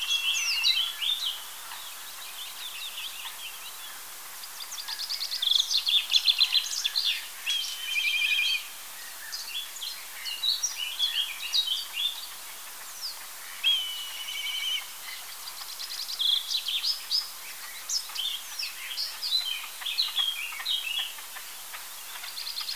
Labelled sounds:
Black Kite (Milvus migrans)
- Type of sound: call